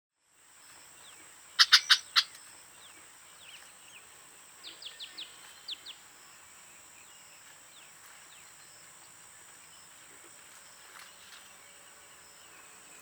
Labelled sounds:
Red-winged Blackbird (Agelaius phoeniceus)
- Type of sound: call, song
- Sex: female, male
- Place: Orlando Wetlands, Christmas, Orange County, Florida, United States
- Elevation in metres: 0
- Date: 2014-04-27 09:43
- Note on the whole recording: female chatter with male song